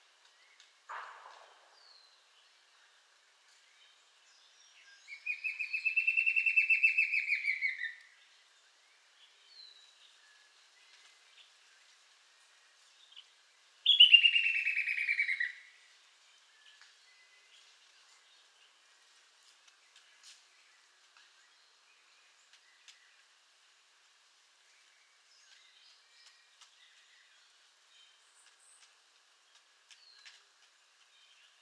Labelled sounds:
Ivory-billed Woodcreeper (Xiphorhynchus flavigaster)
- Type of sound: song